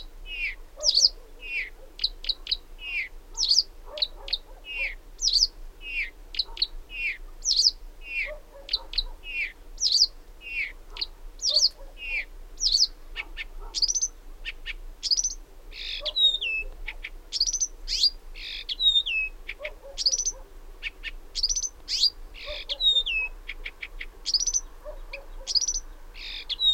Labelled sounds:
Blyth's Reed Warbler (Acrocephalus dumetorum)
- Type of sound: song